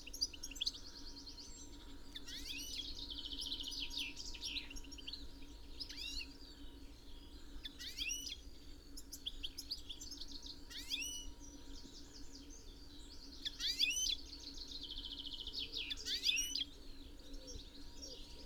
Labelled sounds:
European Goldfinch (Carduelis carduelis)